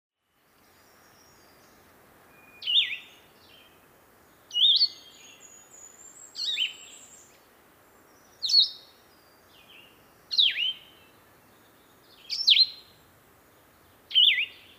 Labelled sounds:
Blue-headed Vireo (Vireo solitarius)
- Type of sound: song
- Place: Cutler Coast Unit Preserve, Cutler, Washington County, Maine, United States
- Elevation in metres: 30
- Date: 2012-05-23 11:38